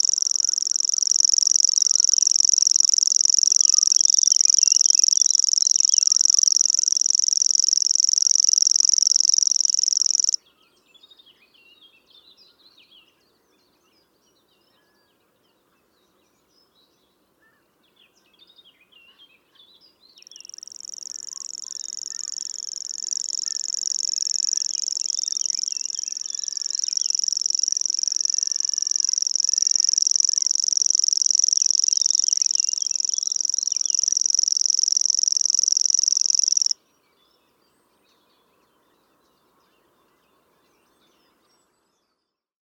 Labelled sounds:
Common Grasshopper Warbler (Locustella naevia)
- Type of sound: song